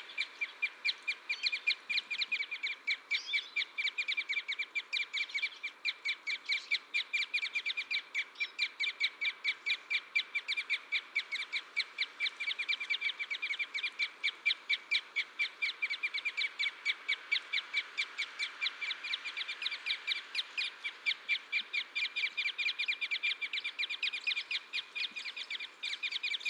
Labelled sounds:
Red Crossbill (Loxia curvirostra)